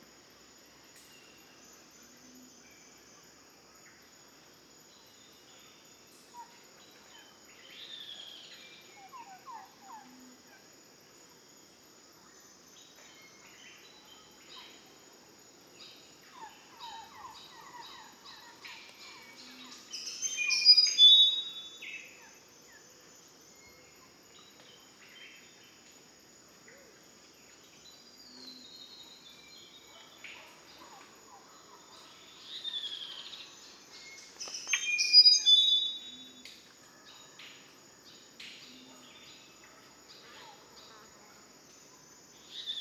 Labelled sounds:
Black Thicket Fantail (Rhipidura maculipectus)
- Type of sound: song